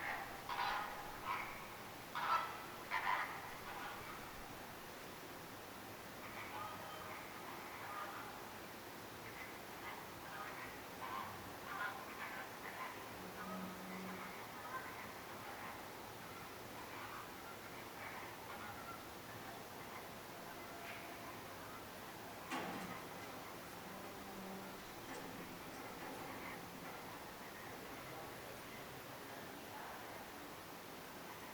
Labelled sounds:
Greater Flamingo (Phoenicopterus roseus)
- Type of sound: nocturnal flight call